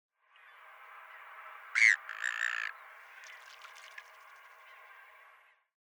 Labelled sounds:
Bonaparte's Gull (Chroicocephalus philadelphia)
- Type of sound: flight call
- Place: Salton Sea rock wall, Calipatria, Imperial Co, California, United States
- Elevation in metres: -70
- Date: 2013-04-19 06:37
- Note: called at takeoff from the sea